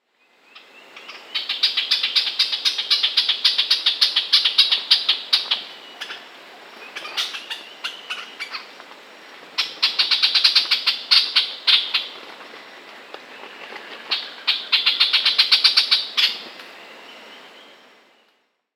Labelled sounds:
Ochraceous Bulbul (Alophoixus ochraceus)
- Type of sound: call
- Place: Trail to Krung Ching Waterfall, Khao Luang National Park, Thailand
- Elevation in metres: 300
- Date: 2016-04-20 08:00